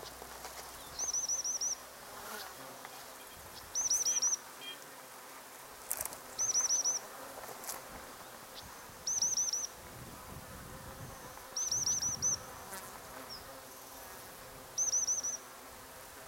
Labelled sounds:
Robin Accentor (Prunella rubeculoides)
- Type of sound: call